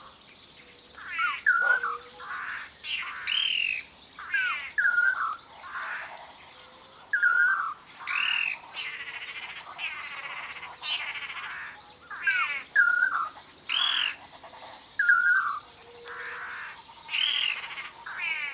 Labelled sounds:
Lance-tailed Manakin (Chiroxiphia lanceolata)